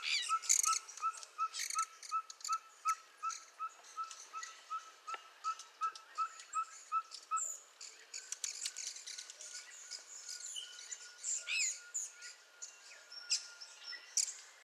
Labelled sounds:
Berylline Hummingbird (Saucerottia beryllina)
- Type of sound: call